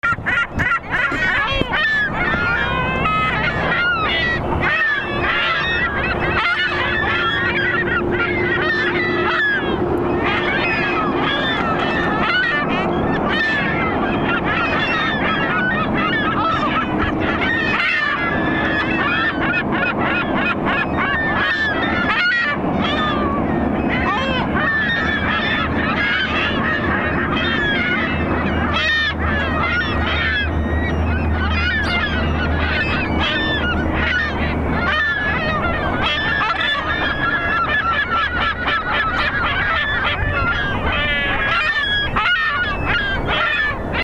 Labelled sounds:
California Gull (Larus californicus)
- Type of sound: call
- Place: University of Wyoming (near Laramie), Albany, Wyoming, United States
- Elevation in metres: 2200
- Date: 2013-05-06 11:00